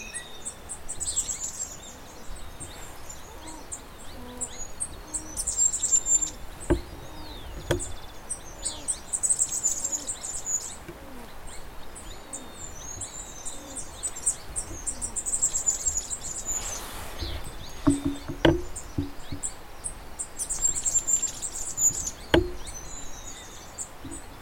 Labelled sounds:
Masked Flowerpiercer (Diglossa cyanea)
- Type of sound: song
- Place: Reserva Guaquira, Vereda Pueblo Nuevo, Ubaque, Cundinamarca, Colombia
- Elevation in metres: 2800
- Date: 2017-03-19 07:00
- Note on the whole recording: One individual was seen foraging on a schrub near forest edge of high andean forest. Recording distance was 8 meters